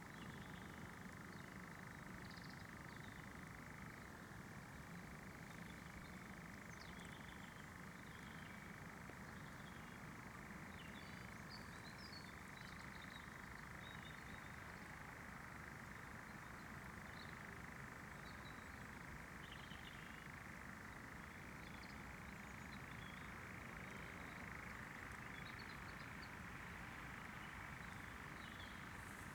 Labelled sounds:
European Nightjar (Caprimulgus europaeus)
- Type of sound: song